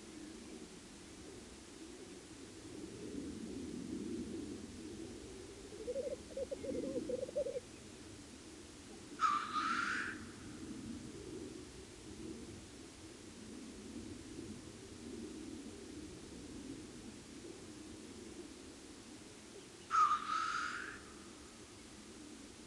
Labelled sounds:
Black Grouse (Lyrurus tetrix)
- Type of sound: song